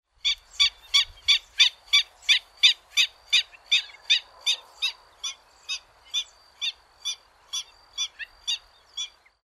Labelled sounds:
Black-winged Stilt (Himantopus himantopus)
- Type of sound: call
- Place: Sendero Marismas del Barbate, Spain
- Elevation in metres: 2
- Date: 2012-04-03 19:09
- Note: Calls in flight over breeding site